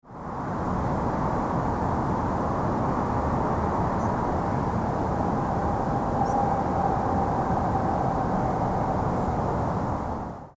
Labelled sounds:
Spotted Flycatcher (Muscicapa striata)
- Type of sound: flight call, nocturnal flight call
- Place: Pihlajamäki, Helsinki, Uusimaa, Finland
- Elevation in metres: 40
- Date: 2019-08-25 01:08